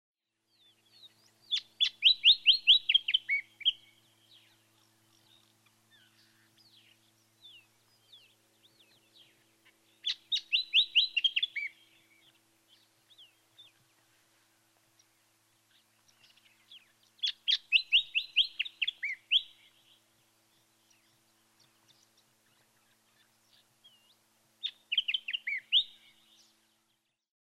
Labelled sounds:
Chestnut-vented Warbler (Curruca subcoerulea)
- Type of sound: song
- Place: Namibgrens guest farm, Namibia
- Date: 2016-11-06 6:30